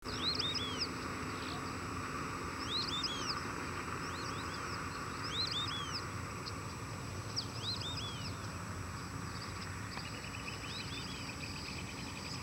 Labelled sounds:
White-faced Whistling Duck (Dendrocygna viduata)
- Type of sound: flight call
- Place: 07018 Praia do Laranjal - Pelotas, Rio Grande do Sul, Brazil
- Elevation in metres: 0
- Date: 2008-02-22 07:00